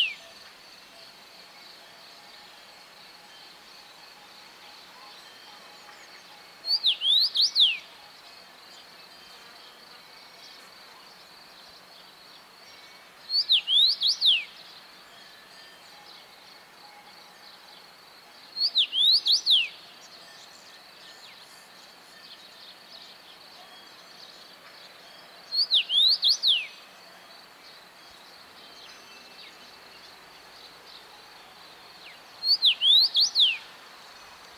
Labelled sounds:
Common Rosefinch (Carpodacus erythrinus)
- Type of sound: song